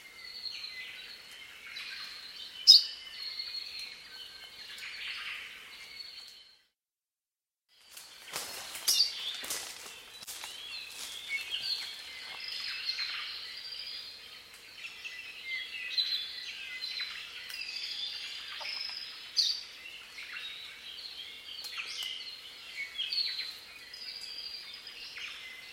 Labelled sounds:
Hawaii Creeper (Loxops mana)